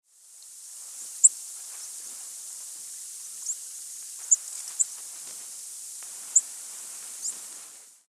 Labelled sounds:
White-winged Diuca Finch (Diuca speculifera)
- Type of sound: song
- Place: PN Lauca, XV Region, Chile
- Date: 2001-07-30